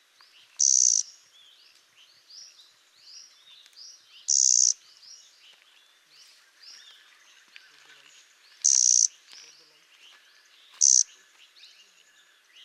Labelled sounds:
Grey-crowned Prinia (Prinia cinereocapilla)
- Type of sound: song